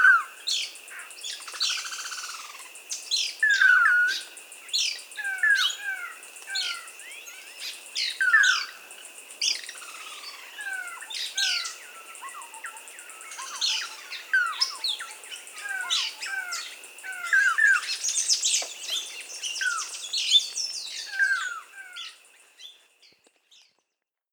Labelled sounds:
Lance-tailed Manakin (Chiroxiphia lanceolata)